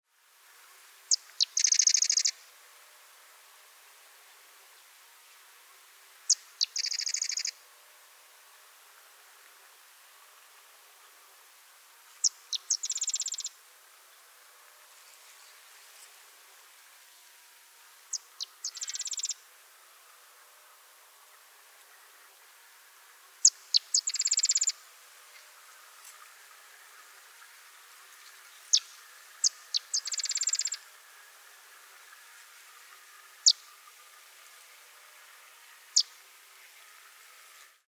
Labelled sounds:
Sedge Wren (Cistothorus stellaris)
- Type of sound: call, song
- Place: Pointe-Leblanc, Le Haut-Saint-Laurent, Québec, Canada
- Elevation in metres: 50
- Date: 2016-06-18 16:05
- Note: Habitat: grassland, shrubland, freshwater marsh